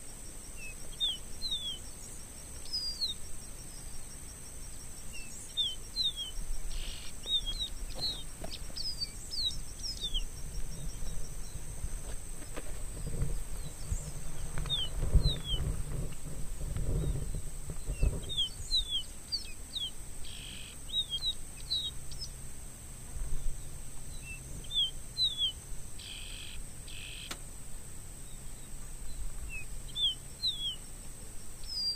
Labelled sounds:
Rufous-rumped Seedeater (Sporophila hypochroma)
- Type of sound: song